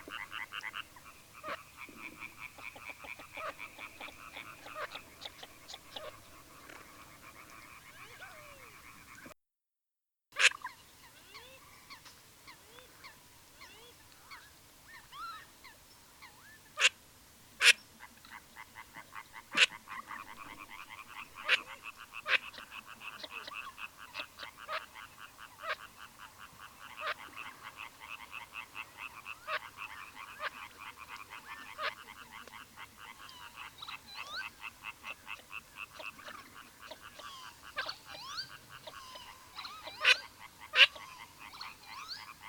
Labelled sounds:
Northern Shoveler (Spatula clypeata)
- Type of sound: song